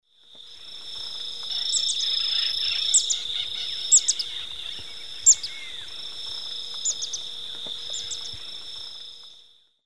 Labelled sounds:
Pale-rumped Swift (Chaetura egregia)
- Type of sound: flight call
- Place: San Martín: Upaquihua, ca. 27 km S of Tarapoto, Peru
- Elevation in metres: 320